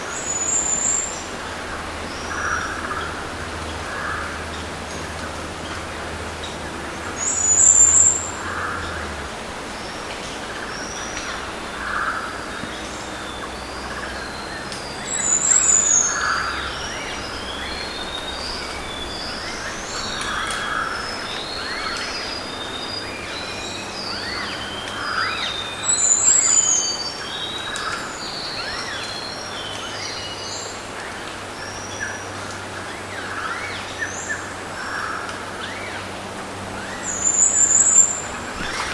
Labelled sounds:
Yellow-breasted Warbler (Phylloscopus montis)
- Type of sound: song
- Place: Mount Kinabalu, Bukit Ular trail, Sabah, Borneo, Malaysia
- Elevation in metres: 1900
- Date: 2013-08-16 09:00